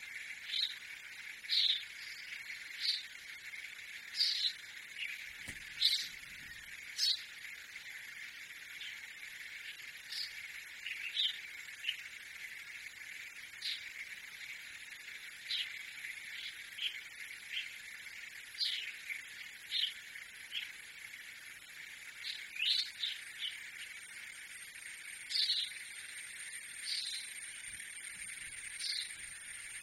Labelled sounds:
Asian Red-eyed Bulbul (Pycnonotus brunneus)
- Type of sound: call
- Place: Way Kambas NP, Lampung, Sumatra, Indonesia
- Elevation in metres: 30
- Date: 2015-03-06 10:30